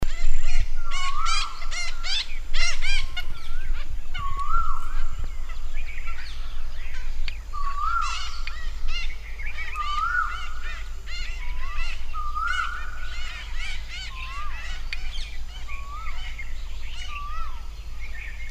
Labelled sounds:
Red-breasted Parakeet (Psittacula alexandri)
- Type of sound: flight call
- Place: Nameri National Park, Assam, India
- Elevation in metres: 100
- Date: 2011-04-24 07:00